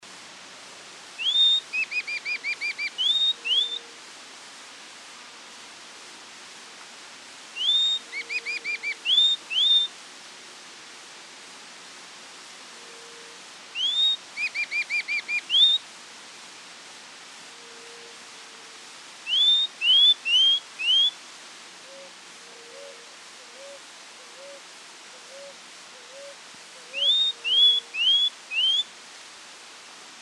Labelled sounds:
Masked Gnatcatcher (Polioptila dumicola)
- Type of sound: song
- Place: Rio Araguaia, Parque Estadual do Cantão, Pium, Tocantins, Brazil
- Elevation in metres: 160
- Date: 1999-08-29 8:40
- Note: DCB 268-7